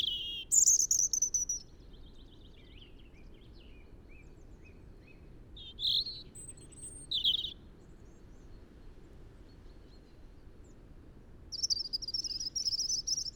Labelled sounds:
European Robin (Erithacus rubecula)
- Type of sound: song